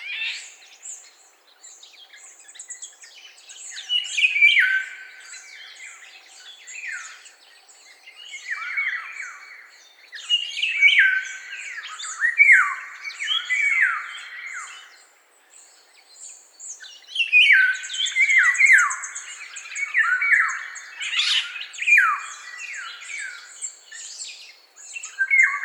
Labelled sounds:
Eurasian Golden Oriole (Oriolus oriolus)